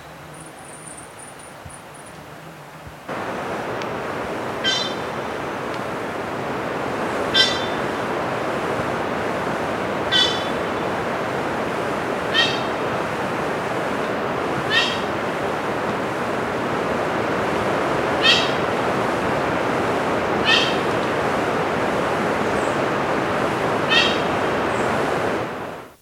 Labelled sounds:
Black-collared Jay (Cyanolyca armillata)
- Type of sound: call